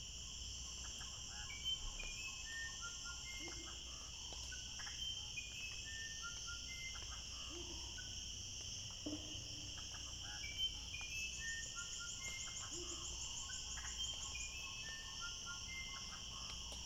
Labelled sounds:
Musician Wren (Cyphorhinus arada)
- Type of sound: song